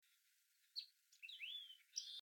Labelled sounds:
White-eyed Vireo (Vireo griseus)
- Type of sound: call, song
- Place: Luis Donaldo Colosio, General Treviño, Nuevo León, Mexico
- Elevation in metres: 170
- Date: 2023-09-24 06:17